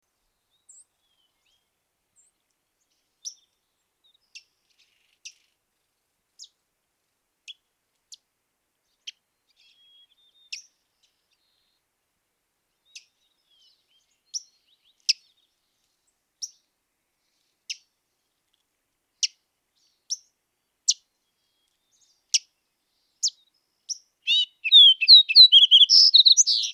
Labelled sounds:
Slate-colored Fox Sparrow (Passerella schistacea)
- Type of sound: call, song
- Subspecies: altivagans
- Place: Wilcox Creek Campground, Jasper National Park, Alberta, Canada
- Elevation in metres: 2100
- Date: 2014-07-15 06:00